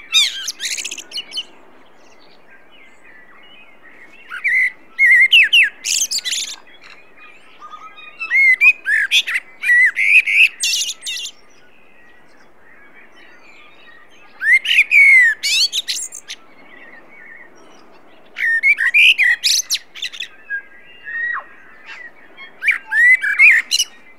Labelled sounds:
Common Blackbird (Turdus merula)
- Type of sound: song